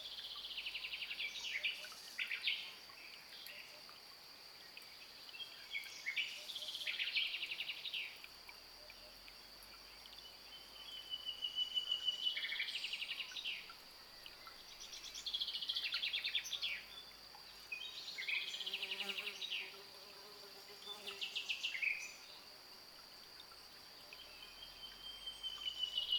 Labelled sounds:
Common Nightingale (Luscinia megarhynchos)
- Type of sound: song